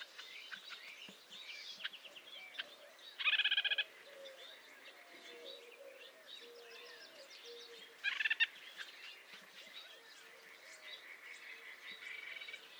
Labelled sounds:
White-breasted Nuthatch (Sitta carolinensis)